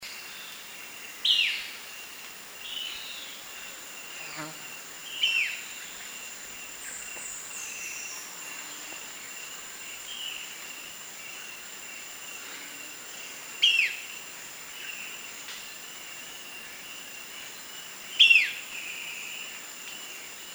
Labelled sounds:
Golden-headed Manakin (Ceratopipra erythrocephala)
- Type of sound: call
- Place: São Gabriel da Cachoeira, Amazonas, Brazil
- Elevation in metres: 70
- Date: 1998-12-19 08:17
- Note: right bank of rio Negro - terra firme forest